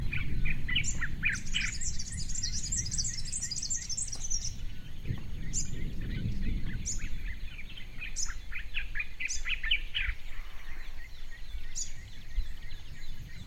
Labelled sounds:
Regal Sunbird (Cinnyris regius)
- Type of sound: song
- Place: Itombwe Mountains, Kangala Forest, Congo (Democratic Republic)
- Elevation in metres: 2450
- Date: 2012-04-12